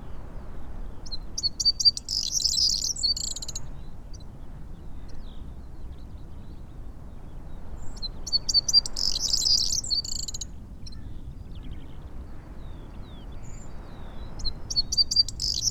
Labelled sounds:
Corn Bunting (Emberiza calandra)